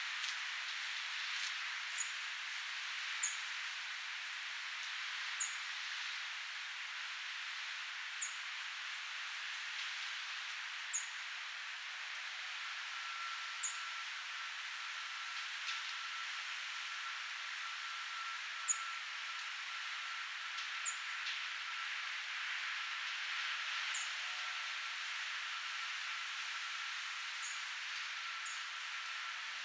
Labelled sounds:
American Tree Sparrow (Spizelloides arborea)
- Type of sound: call
- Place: Cutler Park Reservation, Norfolk County, Massachusetts, United States
- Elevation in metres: 30
- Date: 2017-11-21 07:30
- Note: Recording filtered and amplified